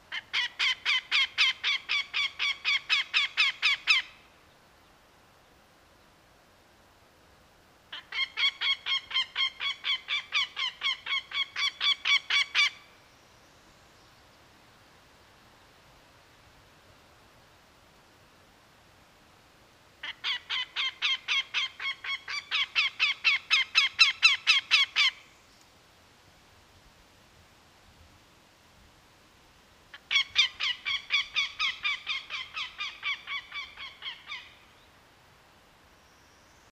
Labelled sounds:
Northern Goshawk (Accipiter gentilis)
- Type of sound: call